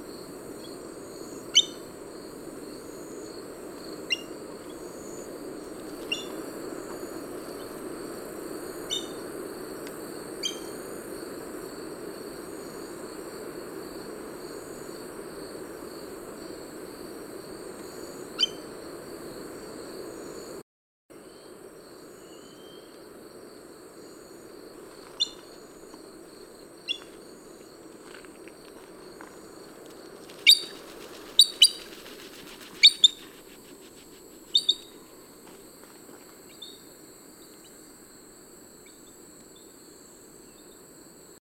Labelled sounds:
Beach Stone-curlew (Esacus magnirostris)